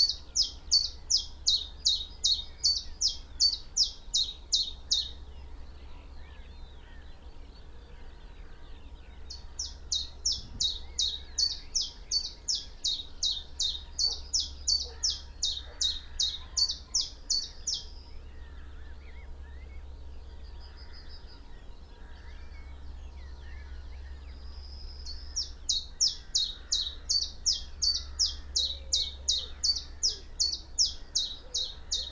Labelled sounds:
Carrion Crow (Corvus corone)